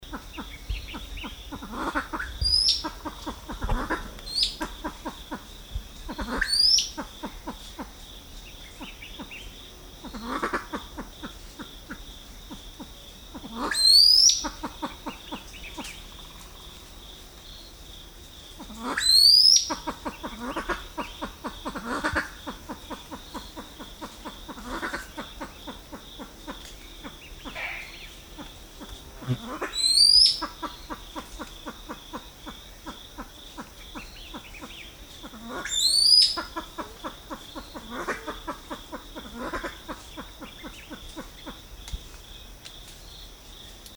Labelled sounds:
Silver Pheasant (Lophura nycthemera)
- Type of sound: call
- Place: Pheasant Valley, Wuyuan, Jiangxi Province, China
- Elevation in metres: 120
- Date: 2011-05-29 06:08